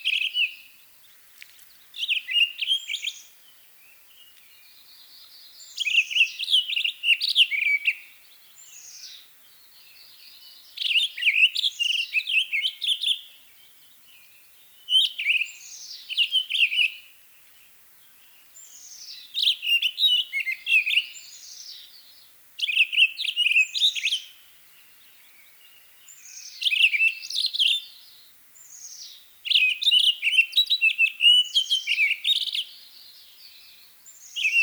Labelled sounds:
Townsend's Solitaire (Myadestes townsendi)
- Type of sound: dawn song